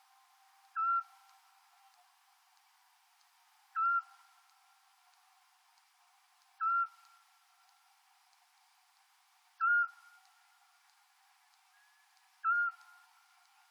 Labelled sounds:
Eurasian Scops Owl (Otus scops)
- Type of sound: song
- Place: La Puebla del Río, Sevilla, Andalucía, Spain
- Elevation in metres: 10
- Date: 2015-07-22 01:00
- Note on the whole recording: An adult European Scops Owl singing from the canopy. It is a park with many trees and some palms in a small and rural village